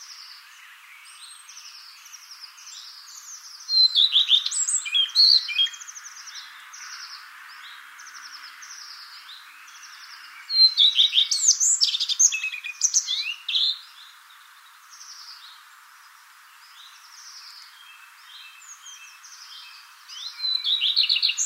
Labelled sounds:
Common Redstart (Phoenicurus phoenicurus)
- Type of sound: song